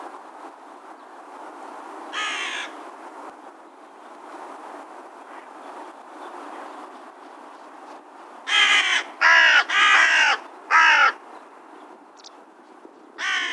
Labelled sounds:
Carrion Crow (Corvus corone)
- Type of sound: call
- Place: Gemeinde Koblach (near Koblach), Feldkirch, Vorarlberg, Austria
- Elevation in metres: 420
- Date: 2021-03-20 09:15